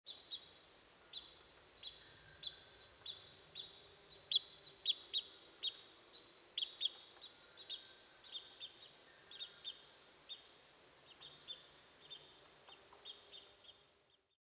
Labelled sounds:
Parrot Crossbill (Loxia pytyopsittacus)
- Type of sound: flight call
- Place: Stormossen, Ryholm, Västergötland, Sweden
- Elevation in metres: 100
- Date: 2014-02-20 00:00